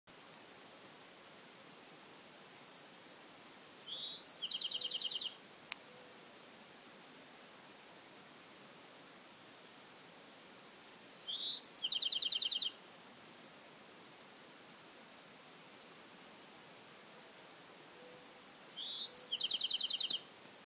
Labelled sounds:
Bewick's Wren (Thryomanes bewickii)
- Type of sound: song
- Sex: male
- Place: E. Miller Canyon Rd. Campground, Huachuca Mountains, Cochise County, AZ, United States
- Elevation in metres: 1700
- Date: 2013-06-03 06:00